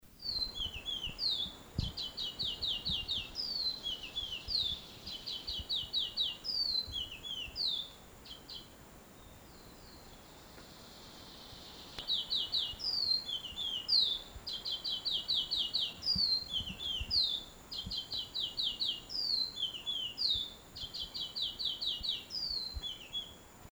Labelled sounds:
Buff-rumped Warbler (Myiothlypis fulvicauda)
- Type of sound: song
- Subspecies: semicervina
- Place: 2.7km E Alto Tambo, Esmeraldas, Ecuador
- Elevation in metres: 890
- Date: 1997-07-29 13:00
- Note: Natural abarrant (?) song of a bird about 1-2m up. Probably countersinging with bird in background